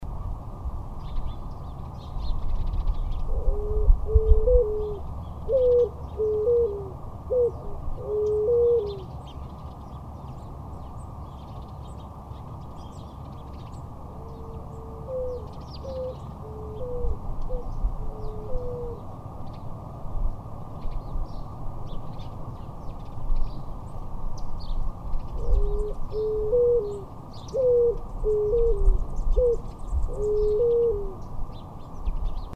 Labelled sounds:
West Peruvian Dove (Zenaida meloda)
- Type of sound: song
- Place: Pozo Almonte (near La Huayca), Tamarugal, Región de Tarapacá, Chile
- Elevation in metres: 1000
- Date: 2017-02-10 09:30